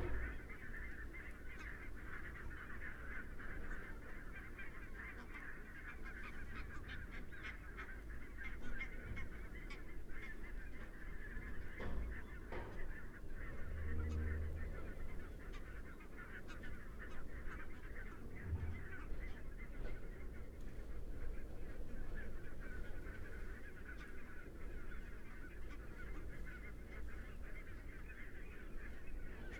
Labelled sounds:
Barnacle Goose (Branta leucopsis)